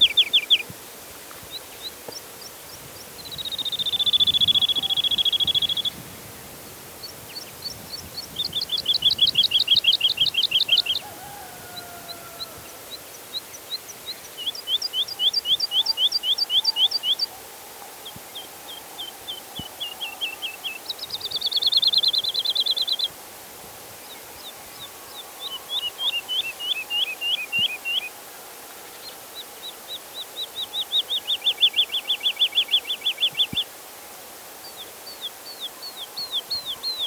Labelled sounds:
Woodlark (Lullula arborea)
- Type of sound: song